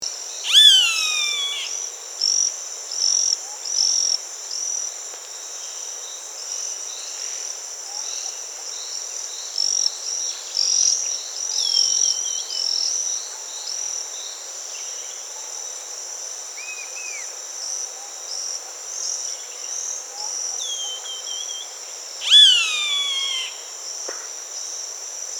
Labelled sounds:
Roadside Hawk (Rupornis magnirostris)
- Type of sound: call
- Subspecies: magnirostris
- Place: Humedal del Yalare, Esmeraldas, Ecuador
- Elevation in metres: 30
- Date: 2008-01-18 08:30